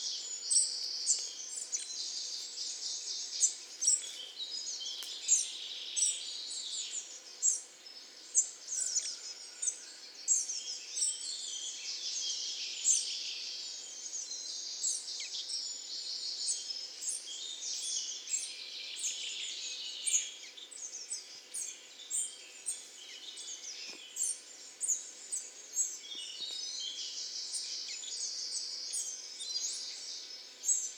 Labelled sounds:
Spotted Flycatcher (Muscicapa striata)
- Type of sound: song
- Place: Ville-d'Avray, Hauts-de-Seine, Île-de-France, France
- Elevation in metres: 130
- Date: 2020-05-17 08:00